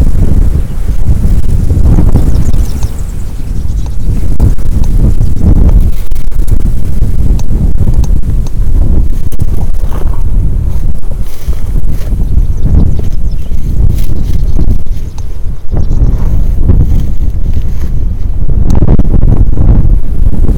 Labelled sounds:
Greater Yellow Finch (Sicalis auriventris)
- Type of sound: song